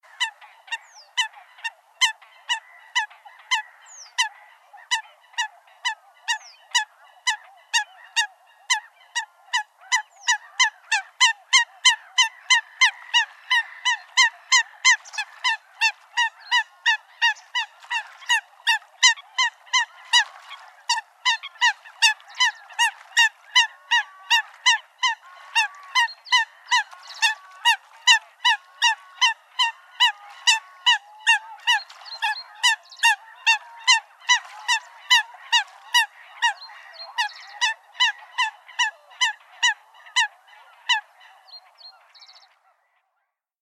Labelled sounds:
Eurasian Coot (Fulica atra)
- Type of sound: call
- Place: Fanel BE, Switzerland
- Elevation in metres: 420
- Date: 2014-03-28 18:30